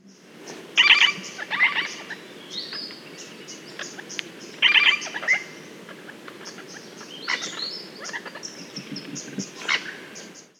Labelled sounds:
Red-capped Parrot (Purpureicephalus spurius)
- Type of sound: call
- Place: Tomingley Rd, Dryandra Woodland, Western Australia, Australia
- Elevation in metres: 340
- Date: 2017-07-25 08:00